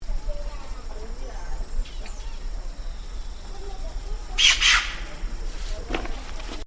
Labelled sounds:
Casqued Oropendola (Cacicus oseryi)
- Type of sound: call
- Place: Shiripuno Amazon Lodge, Huaorani reserve, border of Orellana and Pastaza, Ecuador
- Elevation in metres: 210
- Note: They built their nest next to the Shiripuno River on young Cecropias trees